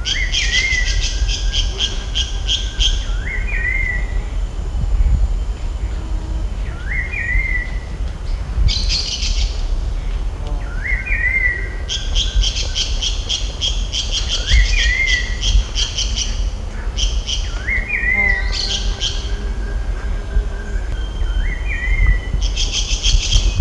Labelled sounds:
Golden-winged Parakeet (Brotogeris chrysoptera)